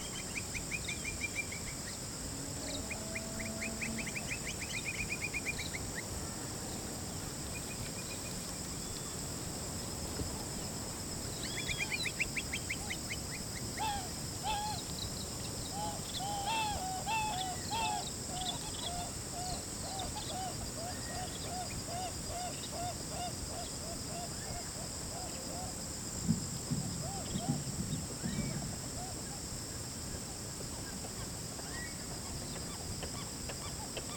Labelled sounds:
Wattled Jacana (Jacana jacana)
- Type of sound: song
- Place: Carlos Pellegrini, Corrientes, Argentina
- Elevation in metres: 70
- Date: 2017-03-31 08:30